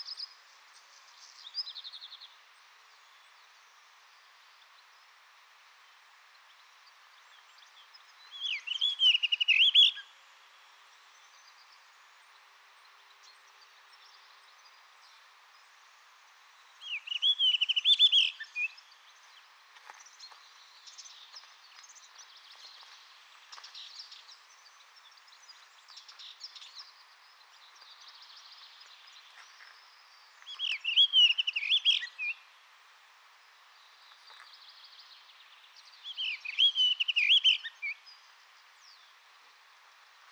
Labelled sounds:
Blue Rock Thrush (Monticola solitarius)
- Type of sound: song